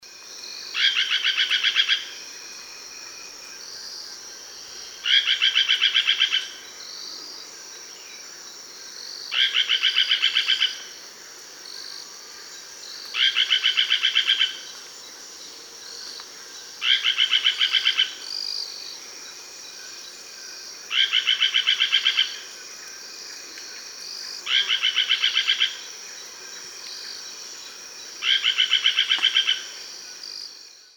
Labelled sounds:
Para Foliage-gleaner (Automolus paraensis)
- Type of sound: song
- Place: Serra dos Carajás. Grota Funda road, Brazil
- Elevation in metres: 240
- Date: 2005-10-28 08:08